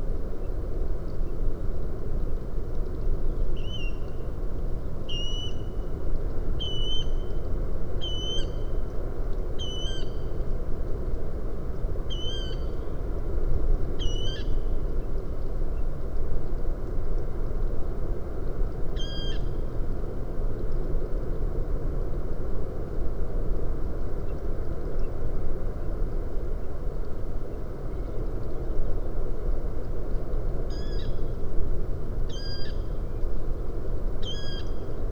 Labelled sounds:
Water Rail (Rallus aquaticus)
- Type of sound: call
- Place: Coddstown, Wexford, County Wexford, Ireland
- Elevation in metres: 0
- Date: 2023-03-18 01:30